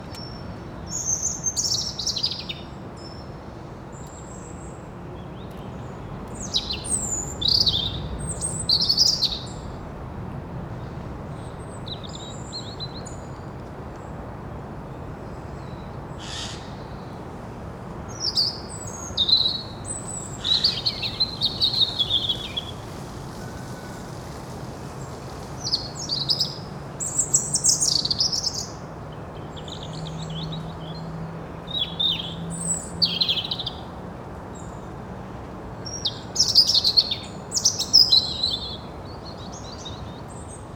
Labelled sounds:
European Robin (Erithacus rubecula)
- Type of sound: song
- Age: adult
- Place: Amsterdam, Amsterdam, Noord-Holland, Netherlands
- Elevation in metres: 0
- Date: 2019-10-17 10:23